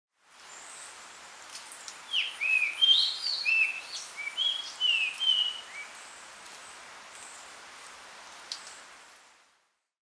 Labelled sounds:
Mottled Berryhunter (Rhagologus leucostigma)
- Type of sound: song
- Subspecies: obscurus
- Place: Bilbilokabip, Ok Tedi headwaters, Western Province, Papua New Guinea
- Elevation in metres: 1800
- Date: 2013-02-20 17:15